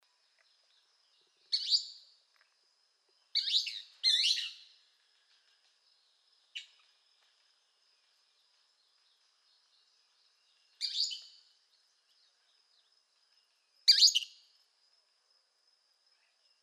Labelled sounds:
Thick-billed Kingbird (Tyrannus crassirostris)
- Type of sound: call, interaction calls
- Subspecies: pompalis
- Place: Minas Nuevas, Álamos, Sonora, Mexico
- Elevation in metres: 400
- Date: 2018-07-26 05:52